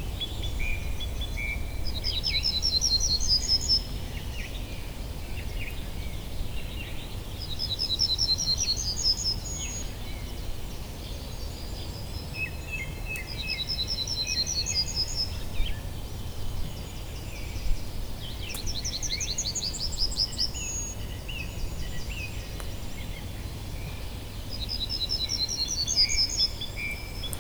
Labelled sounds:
Yellowhammer (Emberiza citrinella)